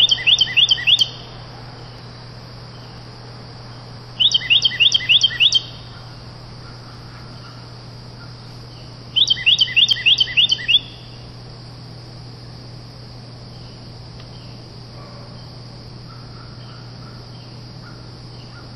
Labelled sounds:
Carolina Wren (Thryothorus ludovicianus)
- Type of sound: song